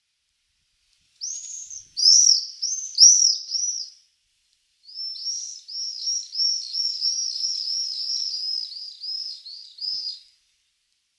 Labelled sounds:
Common Swift (Apus apus)
- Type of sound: call, duet
- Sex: female, male
- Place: coria del río, sevilla, andalucía, Spain
- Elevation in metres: 20
- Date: 2018-06-05 21:00
- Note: A few swifts banging at a nesting site. The first calls belong to the banging swifts, then in the nest a couple reply, duetting